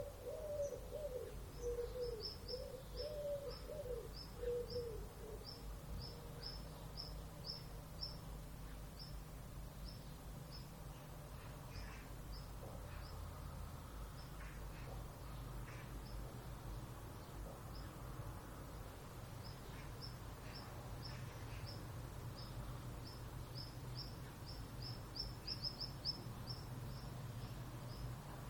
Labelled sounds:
Black Redstart (Phoenicurus ochruros)
- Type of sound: alarm call, call
- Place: Region Hannover (near Uetze), Niedersachsen, Germany
- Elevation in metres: 60
- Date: 2021-07-16 07:15
- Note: Tascam DR-05X – Recording at the end of Nocmig session